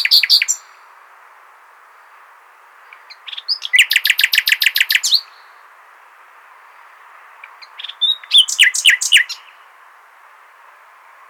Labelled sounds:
Common Nightingale (Luscinia megarhynchos)
- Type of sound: song